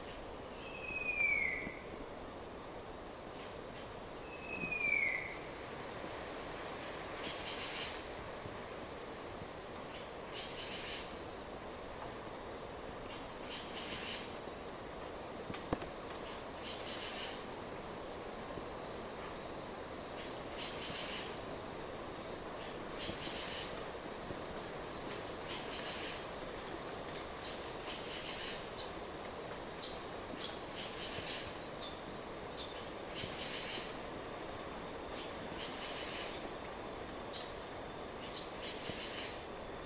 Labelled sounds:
Southern Shrikebill (Clytorhynchus pachycephaloides)